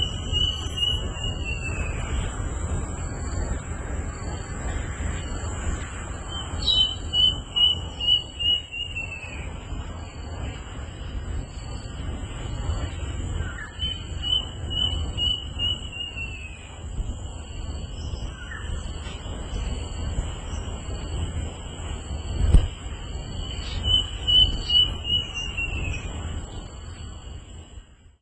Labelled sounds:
Plaintive Cuckoo (Cacomantis merulinus)
- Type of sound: song